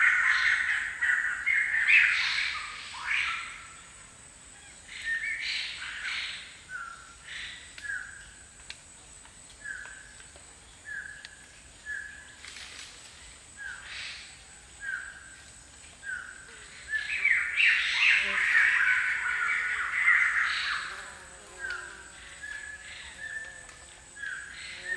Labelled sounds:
White-crested Laughingthrush (Garrulax leucolophus)
- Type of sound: call